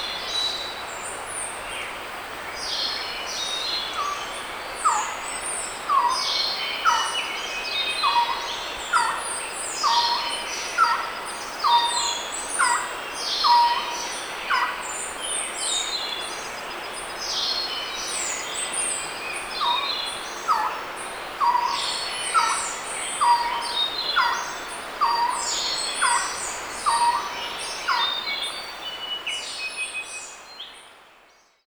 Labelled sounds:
Resplendent Quetzal (Pharomachrus mocinno)
- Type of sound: song